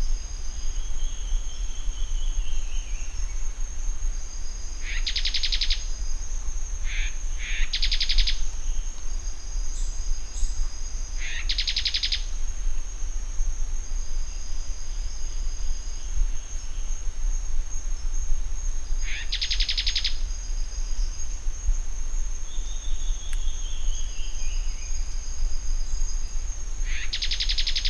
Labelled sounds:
Cinereous Antshrike (Thamnomanes caesius)
- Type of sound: call